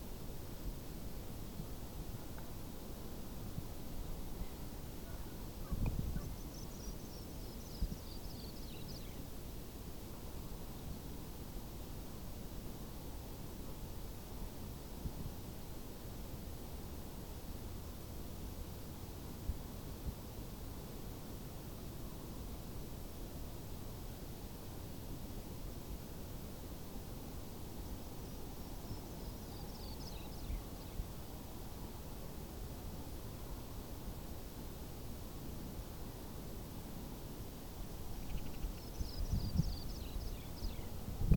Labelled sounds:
Sprague's Pipit (Anthus spragueii)
- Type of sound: song